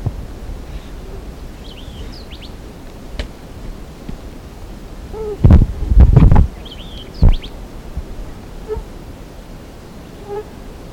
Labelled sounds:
White-eyed Vireo (Vireo griseus)
- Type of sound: song